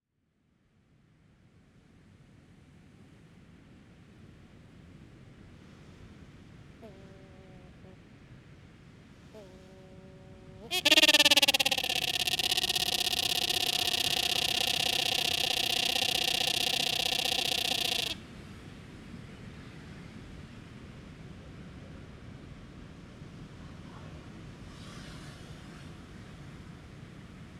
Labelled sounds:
Grey Petrel (Procellaria cinerea)
- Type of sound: song
- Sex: male
- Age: adult
- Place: Point Gap, Chatham Island, New Zealand
- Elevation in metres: 10
- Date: 2021-05-24 03:30
- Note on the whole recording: Long recording of the same vagrant Grey Petrel as XC638281, on a rare calm night with little noise from the sea